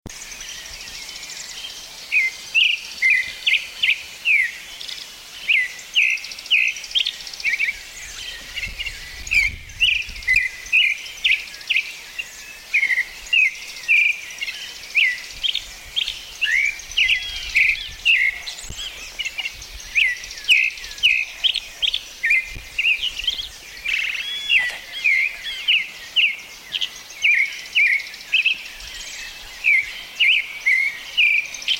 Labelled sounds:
Creamy-bellied Thrush (Turdus amaurochalinus)
- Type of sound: song
- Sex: male
- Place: Campo Mourão, estado do Paraná., Brazil
- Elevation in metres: 500
- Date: 2016-11-19 18:30